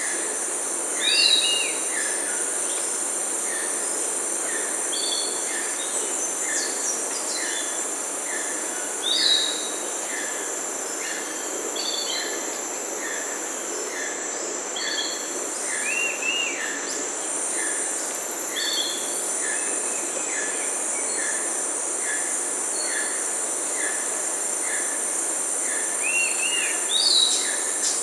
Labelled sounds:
Yellow-crowned Tyrannulet (Tyrannulus elatus)
- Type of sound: song
- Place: Rio Claro, Doradal, Antioquia, Colombia
- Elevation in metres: 400
- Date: 2018-07-13 17:00